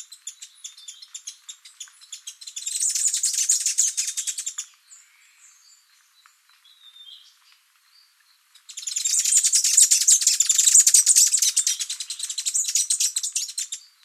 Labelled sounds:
Piura Hemispingus (Sphenopsis piurae)
- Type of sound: song